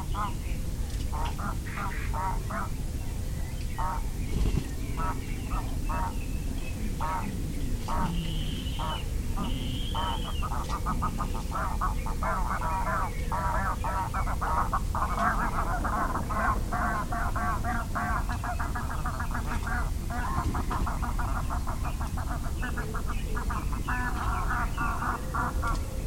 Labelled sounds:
Water Rail (Rallus aquaticus)
- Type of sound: call